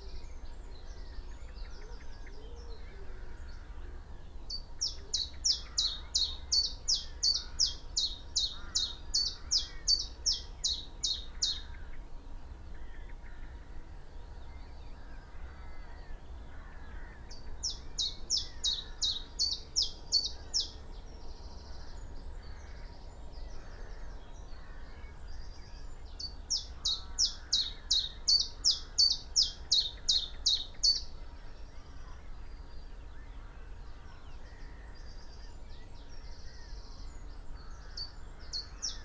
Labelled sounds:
Carrion Crow (Corvus corone)